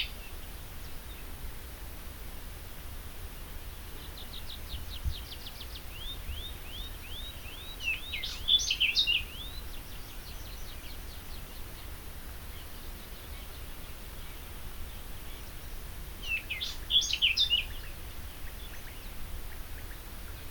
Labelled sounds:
Whinchat (Saxicola rubetra)
- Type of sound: song